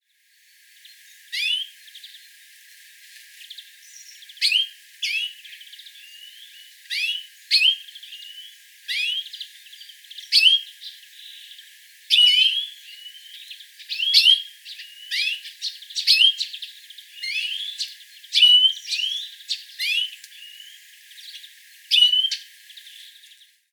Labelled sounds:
European Greenfinch (Chloris chloris)
- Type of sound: call
- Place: Heide-Ruesdorf, Dithmarschen, Schleswig-Holstein, Germany
- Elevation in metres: 7
- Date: 2013-02-09 08:39
- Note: In my garden